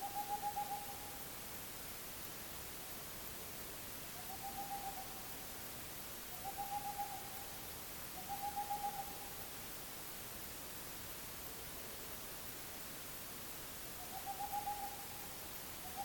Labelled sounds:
Boreal Owl (Aegolius funereus)
- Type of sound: song